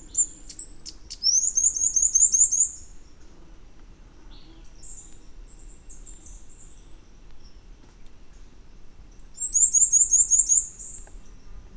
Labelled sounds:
Temminck's Seedeater (Sporophila falcirostris)
- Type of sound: song